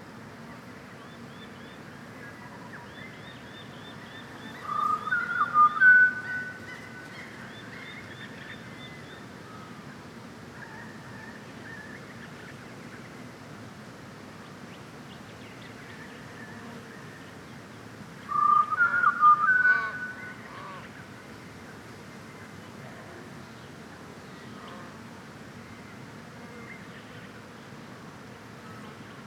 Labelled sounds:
Pied Butcherbird (Cracticus nigrogularis)
- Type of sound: dawn song